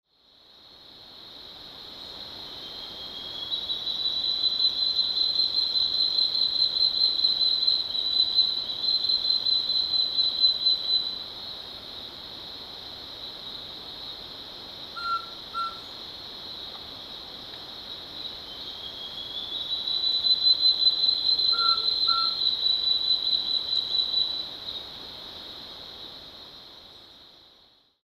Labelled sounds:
White-necked Hawk (Buteogallus lacernulatus)
- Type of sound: song
- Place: Caneca Fina, Guapimirim, Rio de Janeiro, Brazil
- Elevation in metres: 120
- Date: 2020-03-07 10:01